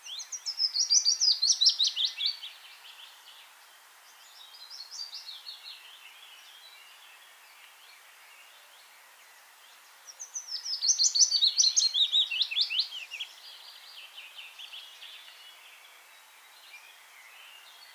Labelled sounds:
Willow Warbler (Phylloscopus trochilus)
- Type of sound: song